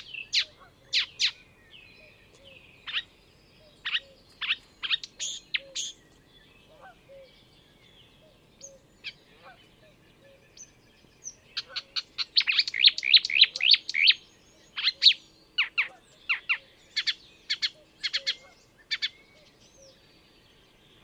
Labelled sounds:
Marsh Warbler (Acrocephalus palustris)
- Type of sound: song